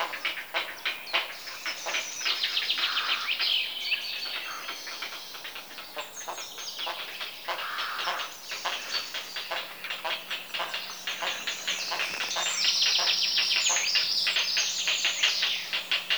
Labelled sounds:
Grey Heron (Ardea cinerea)